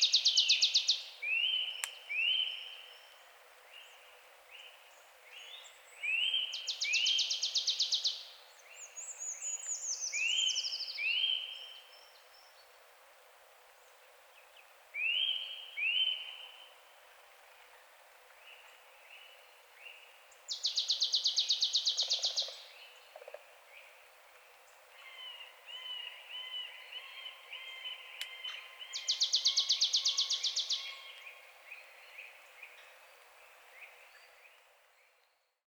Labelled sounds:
Marsh Tit (Poecile palustris)
- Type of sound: song